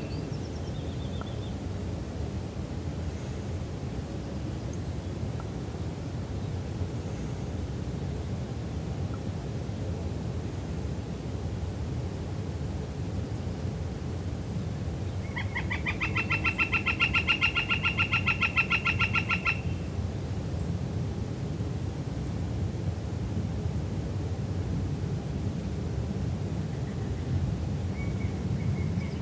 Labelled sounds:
Northern Flicker (Colaptes auratus)
- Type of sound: call